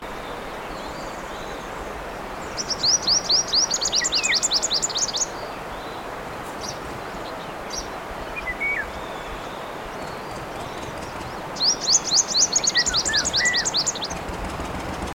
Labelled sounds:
Purple Sunbird (Cinnyris asiaticus)
- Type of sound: call, song
- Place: Kheri Mansingh, Dehradun, Uttarakhand, India
- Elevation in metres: 800
- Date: 2019-04-15 07:30